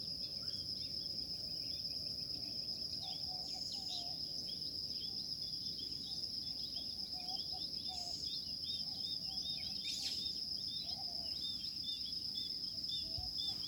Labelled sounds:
Chestnut-breasted Mannikin (Lonchura castaneothorax)
- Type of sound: song
- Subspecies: castaneothorax
- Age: adult
- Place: Leanyer, City of Darwin, Northern Territory, Australia
- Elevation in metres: 10
- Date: 2021-11-13 06:53